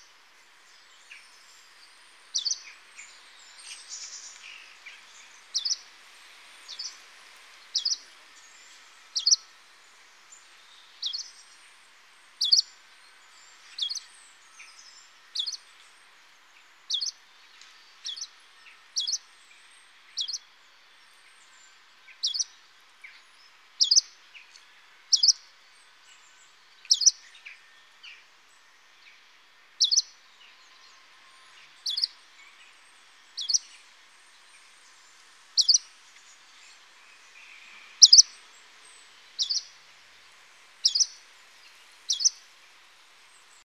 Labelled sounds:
Hume's Leaf Warbler (Phylloscopus humei)
- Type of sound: call